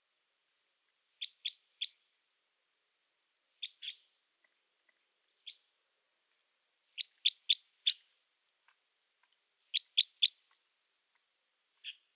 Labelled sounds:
Red Crossbill (Loxia curvirostra)
- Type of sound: call